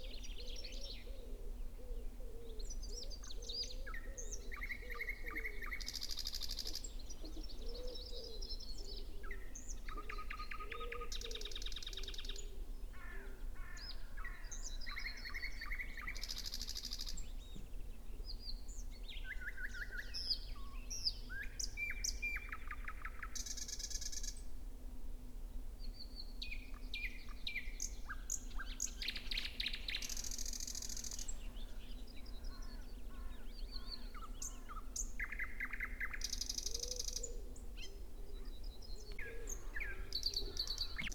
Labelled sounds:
Thrush Nightingale (Luscinia luscinia)
- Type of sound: song